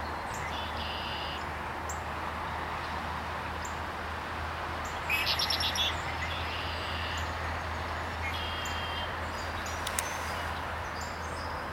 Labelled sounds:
Red-winged Blackbird (Agelaius phoeniceus)
- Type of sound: song